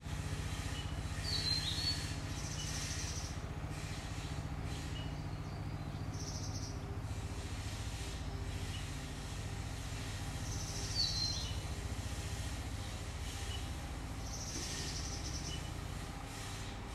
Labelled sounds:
Blue-winged Minla (Actinodura cyanouroptera)
- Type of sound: call
- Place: Heshun Ancient Town, Baoshan, Yunnan, China
- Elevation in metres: 1600
- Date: 2022-05-22 10:22